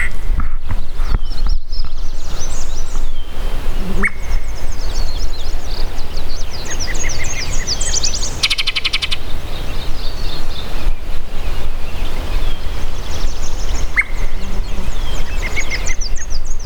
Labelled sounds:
Yellow-breasted Chat (Icteria virens)